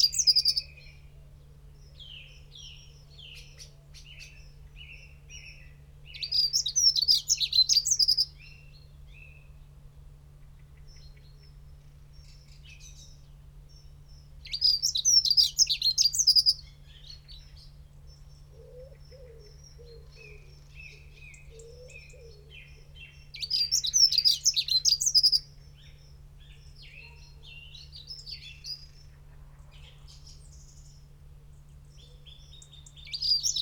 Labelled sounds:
Dunnock (Prunella modularis)